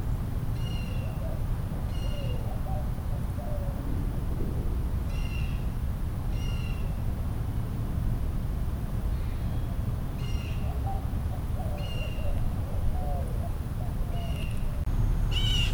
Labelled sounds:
Blue Jay (Cyanocitta cristata)
- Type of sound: song